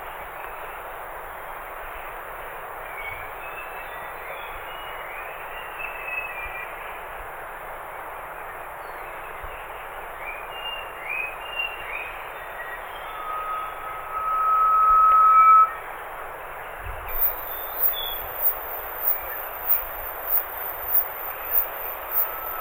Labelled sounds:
Black-crowned Pitta (Erythropitta ussheri)
- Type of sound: song